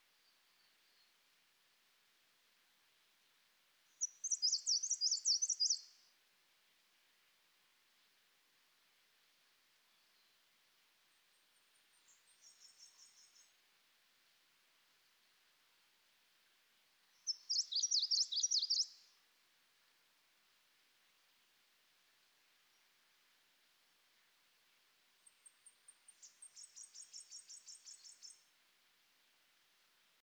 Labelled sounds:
Gansu Leaf Warbler (Phylloscopus kansuensis)
- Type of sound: song